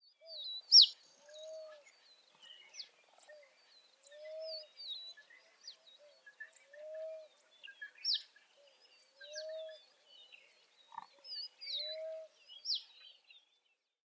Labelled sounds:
Namaqua Dove (Oena capensis)
- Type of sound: call
- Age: adult
- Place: JB Marks Local Municipality (near Buffelsvallei), Southern DC, North West, South Africa
- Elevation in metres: 1500
- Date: 2022-03-27 05:30
- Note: Calling from ground in area of well wooded thorn trees